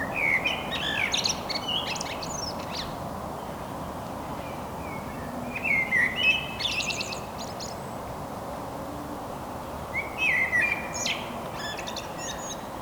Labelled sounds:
Common Blackbird (Turdus merula)
- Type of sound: song